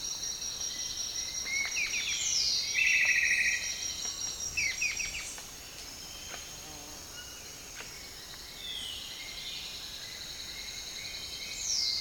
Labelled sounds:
White-breasted Wood Wren (Henicorhina leucosticta)
- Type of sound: song